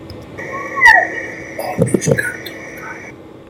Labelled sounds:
Black-banded Owl (Strix huhula)
- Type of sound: call
- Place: Goianápolis, Goiás, Brazil
- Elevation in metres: 1000
- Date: 2019-04-12 07:30